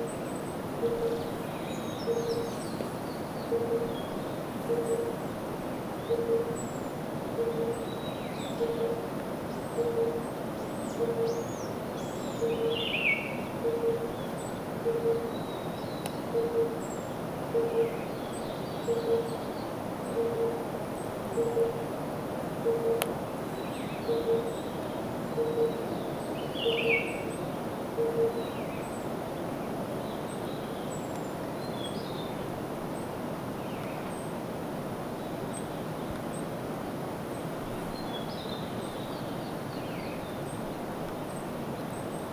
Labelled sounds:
Oriental Cuckoo (Cuculus optatus)
- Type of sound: song